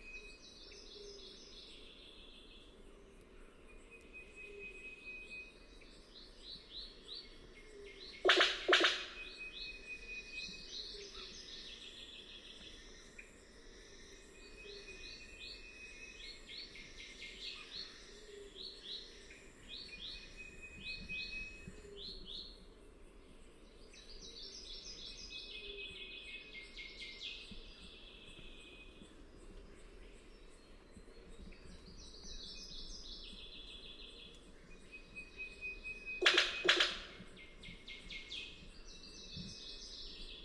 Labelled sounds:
Black Sicklebill (Epimachus fastosus)
- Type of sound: call